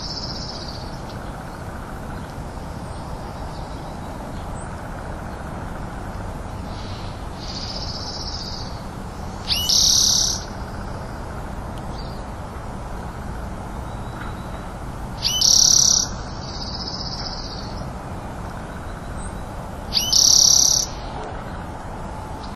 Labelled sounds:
Spotted Towhee (Pipilo maculatus)
- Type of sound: song